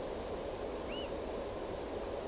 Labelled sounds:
Eurasian Oystercatcher (Haematopus ostralegus)
- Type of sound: nocturnal flight call
- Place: la Ville Allio Plourhan, Côtes-d'Armor, Bretagne, France
- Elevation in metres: 80
- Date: 2024-03-31 02:30